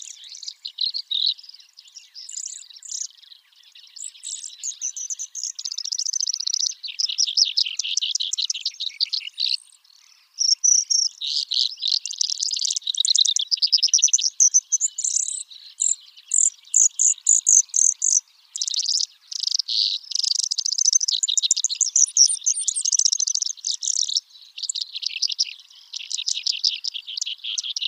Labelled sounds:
Brewer's Sparrow (Spizella breweri)
- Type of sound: song